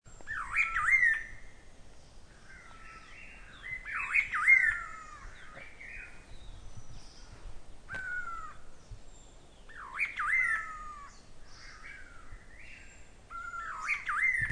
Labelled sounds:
Silver-eared Laughingthrush (Trochalopteron melanostigma)
- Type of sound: song
- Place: Doi Inthanon, Thailand
- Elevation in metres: 2500
- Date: 2018-11-20 08:30